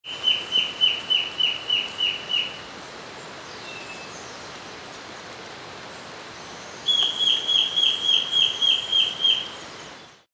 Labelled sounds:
Zeledon's Antbird (Percnostola zeledoni)
- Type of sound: song
- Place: Maquipucuna Reserve, Ecuador
- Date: 2010-11-16